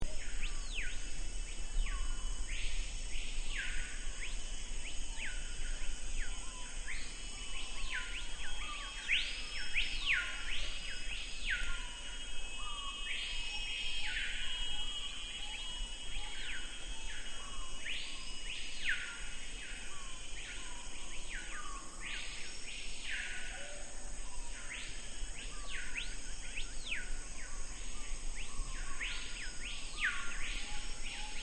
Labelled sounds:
Screaming Piha (Lipaugus vociferans)
- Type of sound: song
- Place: Cristalino Jungle Lodge, MT, Brazil
- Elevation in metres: 260
- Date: 2011-09-16 16:20
- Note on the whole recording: This is more of an ambient recording - a chorus of relatively distant birds all vocalizing at once. Recorded from atop the old tower. Habitat is terra firme forest